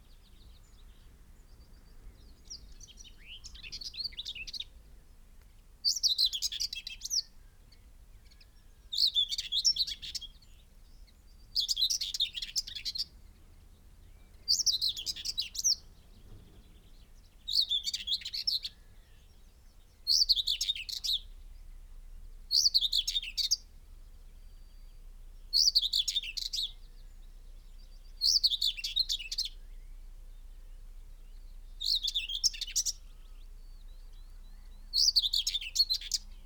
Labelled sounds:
Common Whitethroat (Curruca communis)
- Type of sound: song
- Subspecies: communis
- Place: Ryedale District (near Helperthorpe), North Yorkshire, England, United Kingdom
- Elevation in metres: 80
- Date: 2022-05-30 05:00